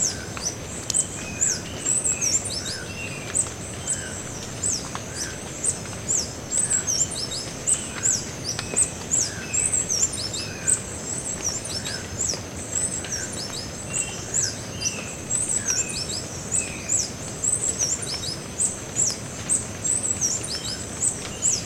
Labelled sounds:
Stripe-throated Hermit (Phaethornis striigularis)
- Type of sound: song